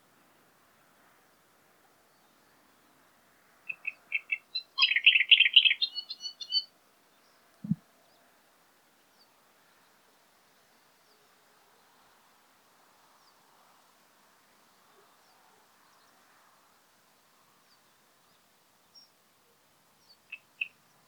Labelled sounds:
Great Reed Warbler (Acrocephalus arundinaceus)
- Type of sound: song
- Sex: male
- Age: adult
- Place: Gmina Podegrodzie (near Podrzecze), nowosądecki, Małopolskie, Poland
- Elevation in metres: 300
- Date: 2021-06-03 11:00